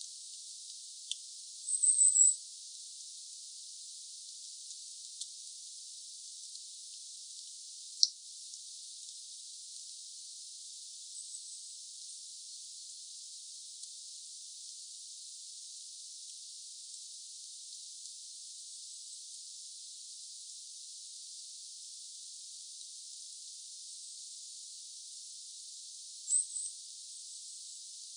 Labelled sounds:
Goldcrest (Regulus regulus)
- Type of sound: call